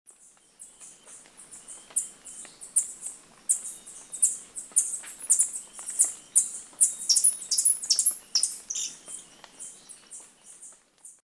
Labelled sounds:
Dusky Bush Tanager (Chlorospingus semifuscus)
- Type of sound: song
- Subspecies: semifuscus
- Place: Esmeraldas: San Vicente Alto, Cordillera de Lachas, Cotacachi-Cayapas Ecological Reserve, Ecuador
- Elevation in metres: 1750